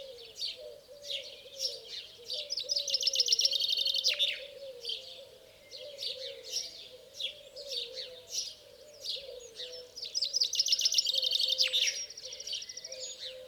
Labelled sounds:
Common Chaffinch (Fringilla coelebs)
- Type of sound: song